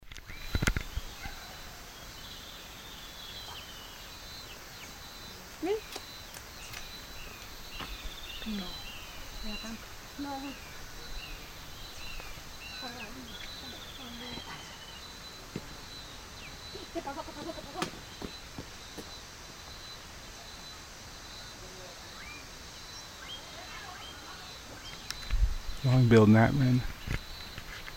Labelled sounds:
Trilling Gnatwren (Ramphocaenus melanurus)
- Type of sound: song
- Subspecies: rufiventris
- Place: Parque Nacional Patuca (Las Marías Abajo campsite), Olancho, Honduras
- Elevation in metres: 260
- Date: 2014-04-16 06:00